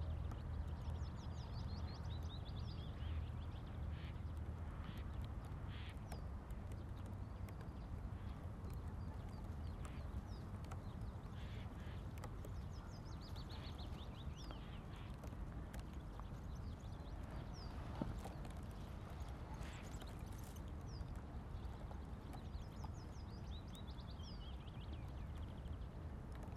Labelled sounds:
Willow Warbler (Phylloscopus trochilus)
- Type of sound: song
- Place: Mykolaiv, Mykolaivs'kyi district, Lviv Oblast, Ukraine
- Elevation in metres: 280
- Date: 2023-04-22 16:30